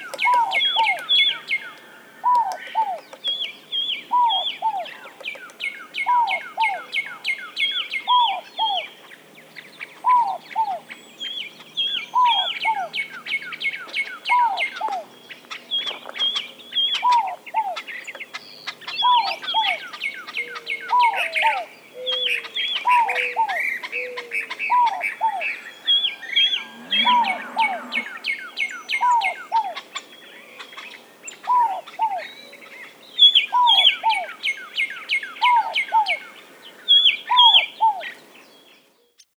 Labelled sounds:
Inca Dove (Columbina inca)